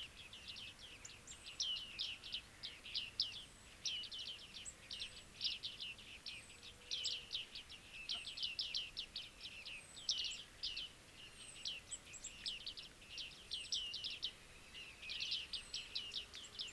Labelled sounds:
Bearded Reedling (Panurus biarmicus)
- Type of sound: call